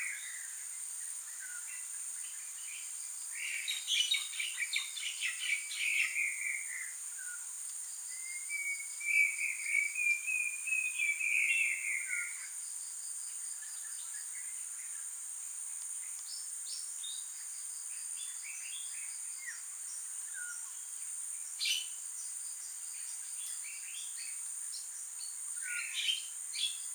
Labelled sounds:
Banded Bay Cuckoo (Cacomantis sonneratii)